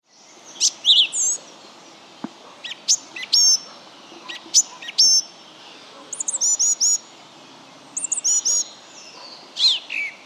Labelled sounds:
Song Thrush (Turdus philomelos)
- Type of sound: song
- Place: Sisalde, Ames, A Coruña, Galicia, Spain
- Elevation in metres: 30
- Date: 2022-02-21 19:00